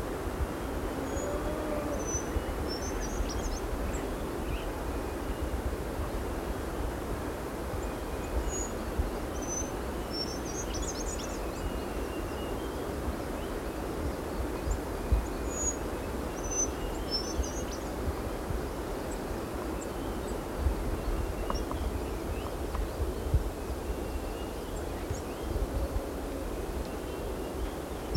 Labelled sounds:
Bluish Flowerpiercer (Diglossa caerulescens)